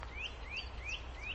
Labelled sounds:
Song Thrush (Turdus philomelos)
- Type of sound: aberrant, imitation, song
- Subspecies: philomelos
- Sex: male
- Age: adult
- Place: Gmina Kęty (near Kęty), Powiat oświęcimski, Małopolskie, Poland
- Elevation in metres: 280
- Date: 2021-05-06 19:05
- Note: mimicry of Sitta europaea, later it started singing ,,normal" song